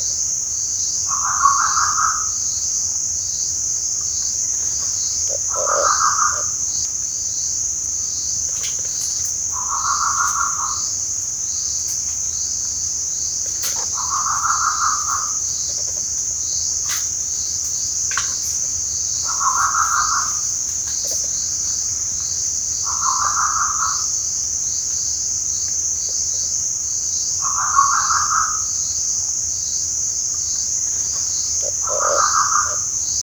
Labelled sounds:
Grey Peacock-Pheasant (Polyplectron bicalcaratum)
- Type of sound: call